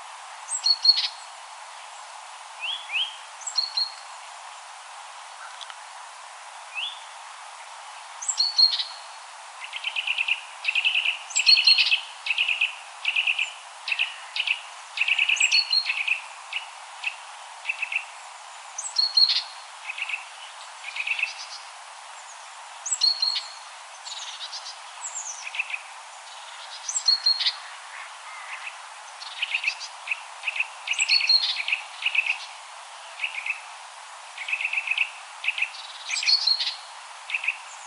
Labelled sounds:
Great Tit (Parus major)
- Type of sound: call